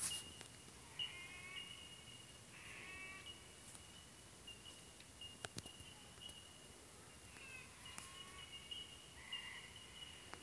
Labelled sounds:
Bell Miner (Manorina melanophrys)
- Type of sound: call